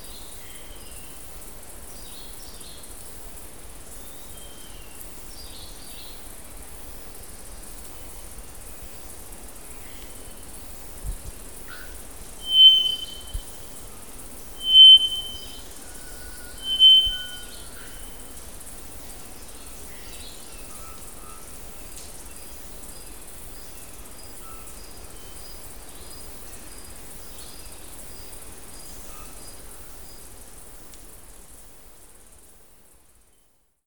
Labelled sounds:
Three-wattled Bellbird (Procnias tricarunculatus)
- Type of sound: song